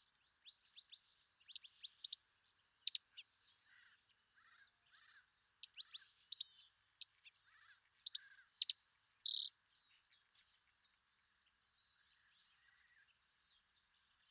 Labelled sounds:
Botteri's Sparrow (Peucaea botterii)